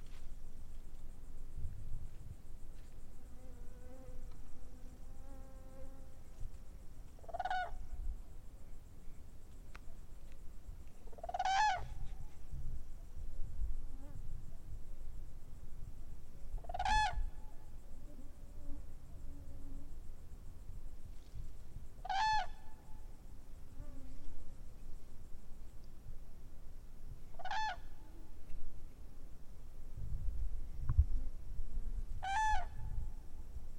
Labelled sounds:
Common Crane (Grus grus)
- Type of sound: call